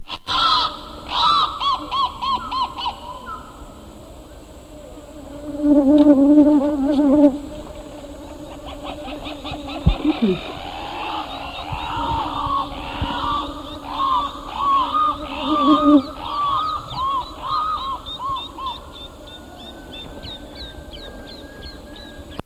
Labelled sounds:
Channel-billed Cuckoo (Scythrops novaehollandiae)
- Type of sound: song
- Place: Waropen Atas, Papua, Indonesia
- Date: 2007-05-01 07:25